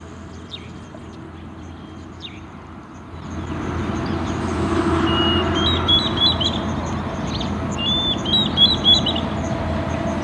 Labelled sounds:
Diederik Cuckoo (Chrysococcyx caprius)
- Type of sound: song
- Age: adult
- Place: Mairi (near Maiduguri), Jere, Borno, Nigeria
- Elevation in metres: 320
- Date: 2022-07-06 15:30